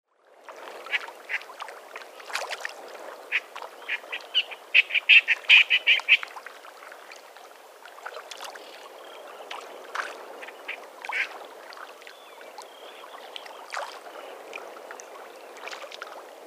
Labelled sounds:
Clamorous Reed Warbler (Acrocephalus stentoreus)
- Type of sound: song
- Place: Barr al Hikman, Oman
- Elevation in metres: 0
- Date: 2012-12-08 09:30